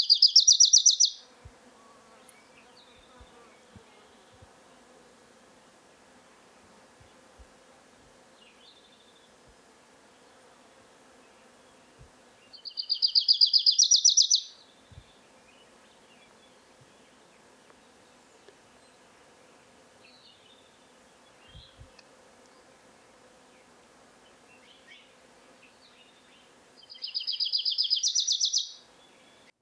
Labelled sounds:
Grace's Warbler (Setophaga graciae)
- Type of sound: song